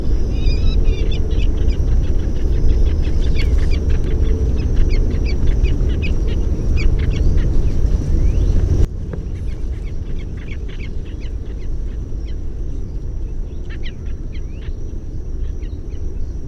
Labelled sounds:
Peregrine Falcon (Falco peregrinus)
- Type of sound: flight call
- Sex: female, male
- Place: Minatitlan, refineria de SAnta Alejandrina, Veracruz, Mexico
- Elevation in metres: 40
- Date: 2015-12-07 09:00
- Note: Wildtronics, far away two birds in flight fighting